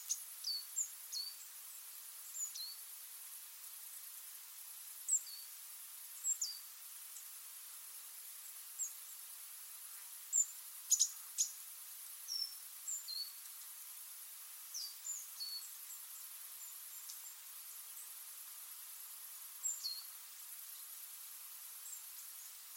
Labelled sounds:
Coal Tit (Periparus ater)
- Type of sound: call
- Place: Pinhal da Gelfa (near Vila Praia de Âncora), Caminha, Viana do Castelo, Portugal
- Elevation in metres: 10
- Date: 2021-08-27 18:08